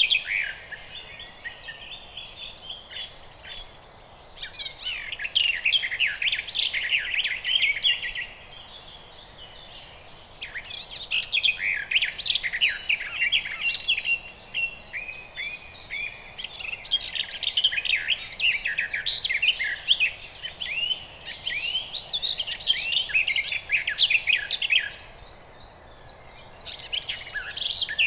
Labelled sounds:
Garden Warbler (Sylvia borin)
- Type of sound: song